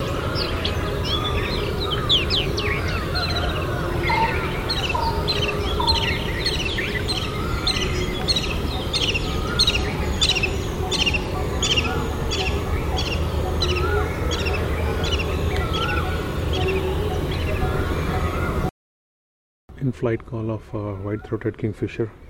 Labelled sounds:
White-throated Kingfisher (Halcyon smyrnensis)
- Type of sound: song
- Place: Dehradun, Dehradun, Uttarakhand, India
- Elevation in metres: 600
- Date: 2019-04-13 06:18